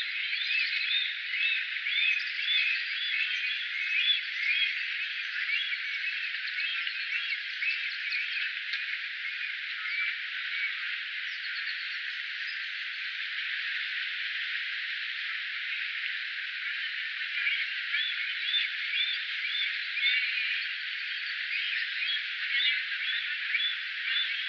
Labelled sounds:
Black Stork (Ciconia nigra)